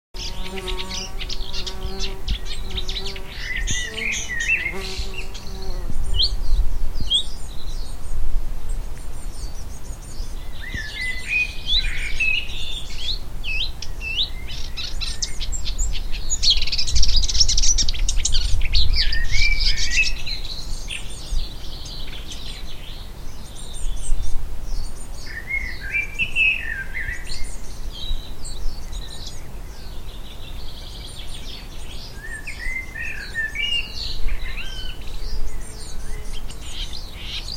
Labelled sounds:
Marsh Warbler (Acrocephalus palustris)
- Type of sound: song
- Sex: male
- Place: Barton-upon-Humber, North Lincolnshire, England, United Kingdom
- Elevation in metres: 10
- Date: 2020-06-04 17:00
- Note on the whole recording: Bird singing in dense vegetation of hawthorn and privet on the edge of the Humber estuary; Reed Warbler chased bird out of area I have changed the species according to ongoing discussions on this recording